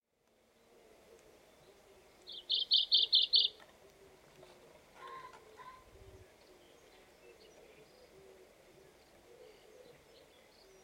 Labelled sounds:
Dusky Warbler (Phylloscopus fuscatus)
- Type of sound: song
- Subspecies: fuscatus
- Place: Muraviovka Park, Russian Federation
- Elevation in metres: 120
- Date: 2016-05-05 18:17